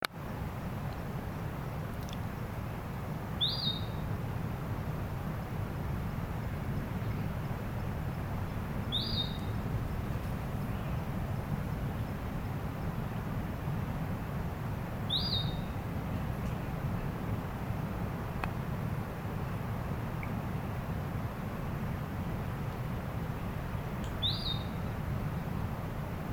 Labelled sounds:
Sombre Greenbul (Andropadus importunus)
- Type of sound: call
- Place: Natures Valley village, natures Valley, Western Cape, South Africa
- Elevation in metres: 10
- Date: 2018-04-16 06:30